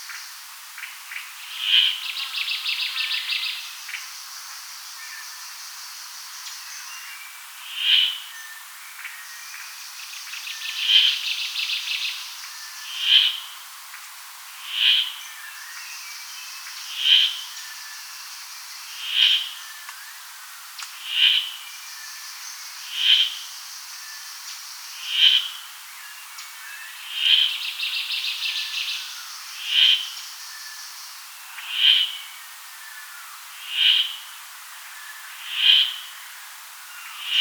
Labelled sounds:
Dark Batis (Batis crypta)
- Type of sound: song